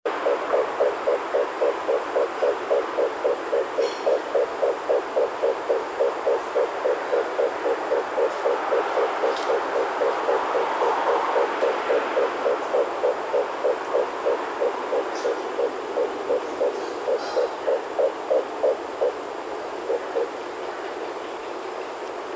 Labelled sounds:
Large-tailed Nightjar (Caprimulgus macrurus)
- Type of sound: call
- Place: Binjai Park, Singapore
- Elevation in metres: 20
- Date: 2019-07-11 21:00